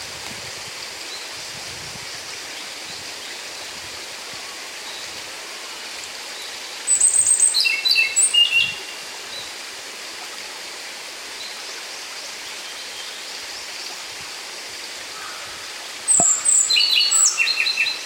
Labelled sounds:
Okinawa Robin (Larvivora namiyei)